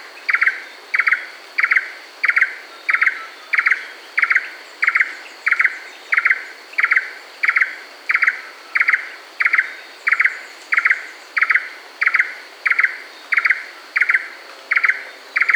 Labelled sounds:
Blue-eared Barbet (Psilopogon duvaucelii)
- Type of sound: song